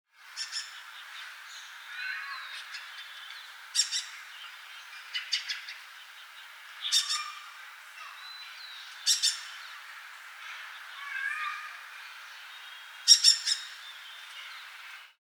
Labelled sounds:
Dusky Thrush (Turdus eunomus)
- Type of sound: call
- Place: Tianlin Community, Shanghai, China
- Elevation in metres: 10
- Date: 2021-03-20 07:30